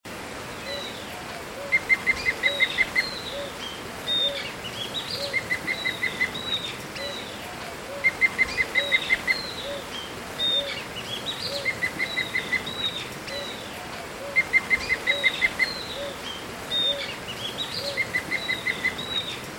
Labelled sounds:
Northern White-fringed Antwren (Formicivora intermedia)
- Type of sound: call
- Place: Los Llanos, Apure, Venezuela
- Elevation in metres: 90
- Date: 2002-02-12 00:00